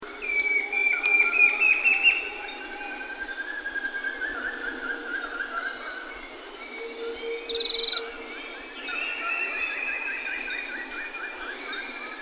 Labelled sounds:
Curve-billed Scythebill (Campylorhamphus procurvoides)
- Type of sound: song
- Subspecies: multostriatus
- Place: Novo Repartimento, Pará, Brazil
- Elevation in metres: 90
- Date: 2017-07-17 05:30